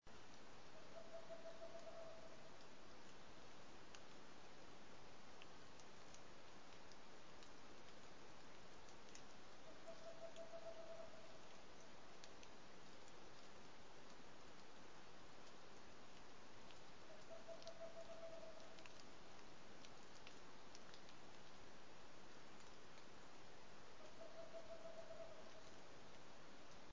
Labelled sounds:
Western Screech Owl (Megascops kennicottii)
- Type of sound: call
- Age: adult
- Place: Hazel Hoe 14.02, Benton County, Oregon, United States
- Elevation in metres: 500
- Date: 2022-07-07 01:00
- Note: MEKE ping pong ball call. Recorded with a Song Meter Mini